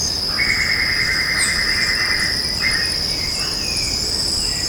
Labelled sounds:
Short-tailed Antthrush (Chamaeza campanisona)
- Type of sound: alarm call
- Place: PP Urugua-i, Misiones, Argentina
- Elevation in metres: 320
- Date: 2018-11-30 08:00